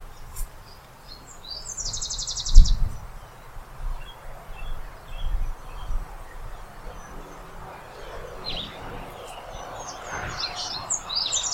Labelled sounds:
White-bellied Sunbird (Cinnyris talatala)
- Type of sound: song
- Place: Johannesburg (near Randburg), City of Johannesburg Metropolitan Municipality, Gauteng, South Africa
- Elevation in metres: 1500
- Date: 2014-11-08 12:45